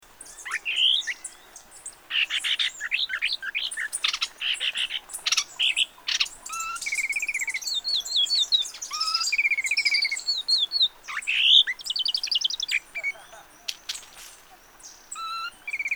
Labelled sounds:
Peruvian Wren (Cinnycerthia peruana)
- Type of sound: song
- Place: Apalla-Andamarca Road, Junin, Peru
- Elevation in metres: 2800
- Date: 2011-09-30 16:00
- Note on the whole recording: natural vocalization; quiet song from one or two in a small group of this species foraging in dense roadside growth